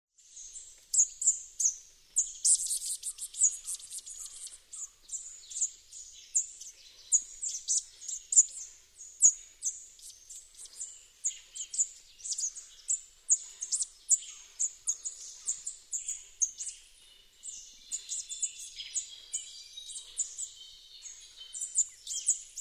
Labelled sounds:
Golden-browed Warbler (Basileuterus belli)
- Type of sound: call
- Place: Rey Tepepul, Sololá, Guatemala
- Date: 2024-02-12 10:00